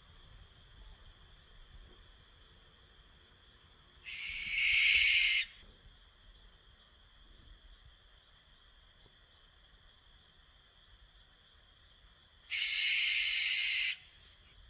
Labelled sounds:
American Barn Owl (Tyto furcata)
- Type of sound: call
- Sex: female, male
- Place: Estancia La Candelaria, Lobos, Buenos Aires, Argentina
- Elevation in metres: 30
- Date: 1978-11-29 20:30
- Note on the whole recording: Calls of a pair of barn owls that lived around my house, roosting in the crown of a Phoenix palm